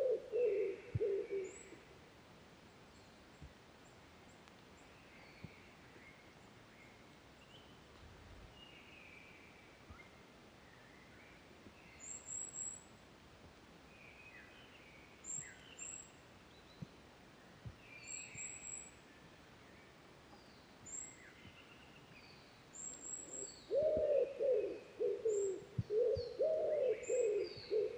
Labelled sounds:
Common Wood Pigeon (Columba palumbus)
- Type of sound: song